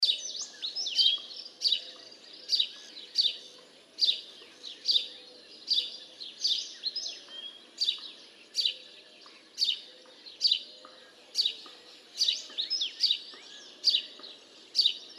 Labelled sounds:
House Sparrow (Passer domesticus)
- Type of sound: call
- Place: Rio Mayo, Navojoa, Sonora, Mexico
- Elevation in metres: 40
- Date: 2018-07-18 13:45